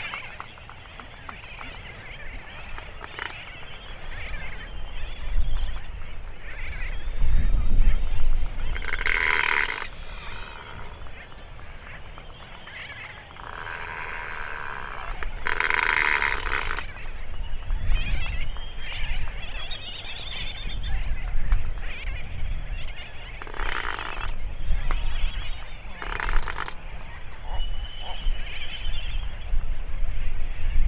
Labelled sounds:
Red-footed Booby (Sula sula)
- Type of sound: song
- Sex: male
- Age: adult
- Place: Eastern Island Midway Atoll, United States
- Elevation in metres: 10
- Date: 2022-04-11 11:30
- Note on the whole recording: One male exhibiting a courtship display